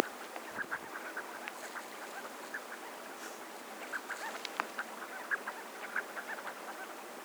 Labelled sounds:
Crowned Sandgrouse (Pterocles coronatus)
- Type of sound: flight call
- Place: Bou Moussi, Tata Province, Souss-Massa, Morocco
- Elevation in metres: 500
- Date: 2021-11-17 10:00